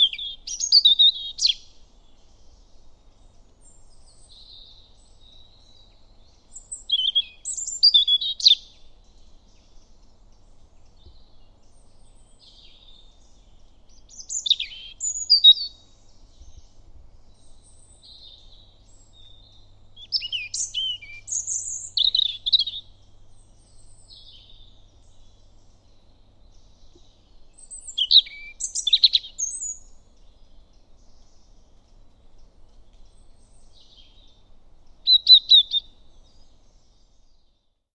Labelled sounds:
European Robin (Erithacus rubecula)
- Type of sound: song